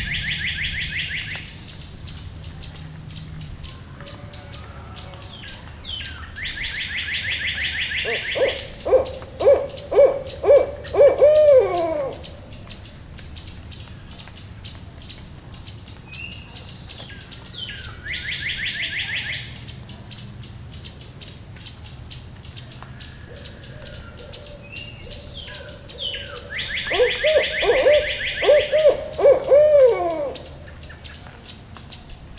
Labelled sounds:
Barred Owl (Strix varia)
- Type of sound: call